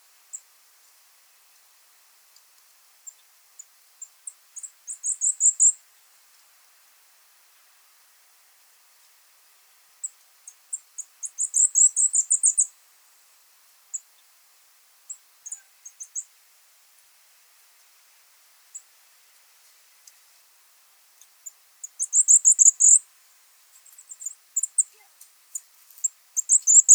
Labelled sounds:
Goldcrest (Regulus regulus)
- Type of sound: call